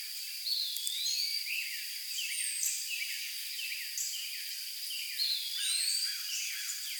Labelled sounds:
Eastern Wood Pewee (Contopus virens)
- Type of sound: call
- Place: Hendrix Habitat - Fairview, Williamson County, Tennessee, United States
- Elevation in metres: 260
- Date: 2020-06-19 08:00
- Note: Recorded unattended with AudioMoth